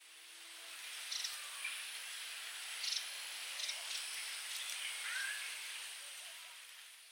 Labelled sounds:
Mali Firefinch (Lagonosticta virata)
- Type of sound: call
- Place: Parc national de Bamako, Mali
- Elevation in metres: 360
- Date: 2015-04-11 10:00
- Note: Fairly faint calls (alarm?) by a single bird, same as XC235256. Wind noise parially filtered out